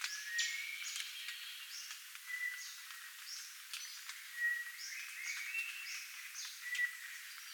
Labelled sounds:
Dark Batis (Batis crypta)
- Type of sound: call
- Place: Dibililo camp, Mafwemiro forest, Mpwapwa, Dodoma Region, Tanzania
- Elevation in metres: 1972
- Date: 2019-06-03 06:38